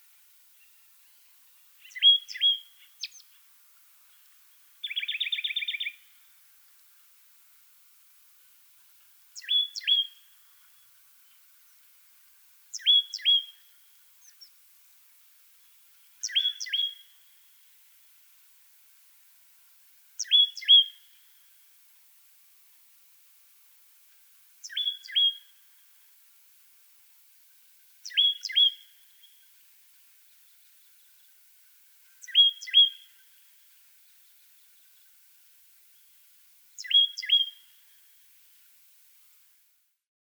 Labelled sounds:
Oak Titmouse (Baeolophus inornatus)
- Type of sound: song